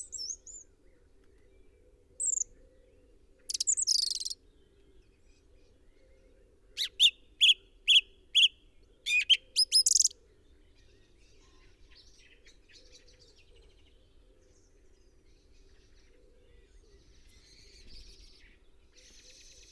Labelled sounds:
Song Thrush (Turdus philomelos)
- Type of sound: song